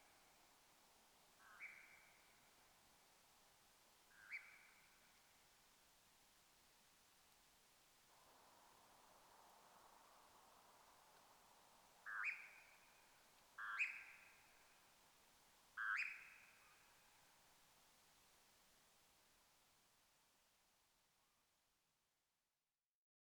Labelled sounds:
European Nightjar (Caprimulgus europaeus)